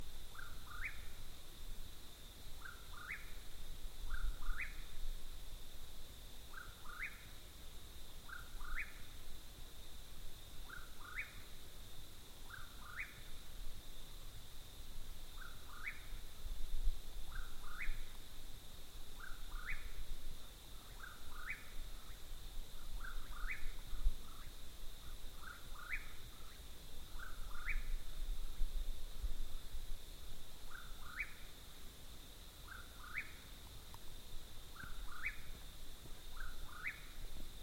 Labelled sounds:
Mexican Whip-poor-will (Antrostomus arizonae)
- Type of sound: song
- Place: San Isidro, Nuevo Leon, Mexico
- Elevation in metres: 1709
- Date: 2010-04-25 20:40
- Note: second individual starts to respond distantly about half way through cut